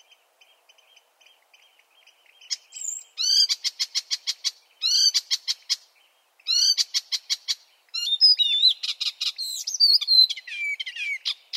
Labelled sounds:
Icterine Warbler (Hippolais icterina)
- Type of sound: song